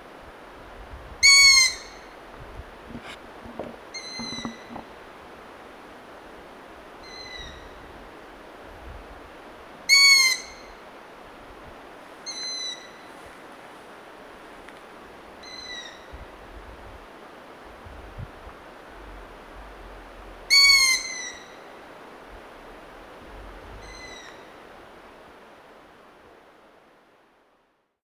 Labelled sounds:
Long-eared Owl (Asio otus)
- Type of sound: begging call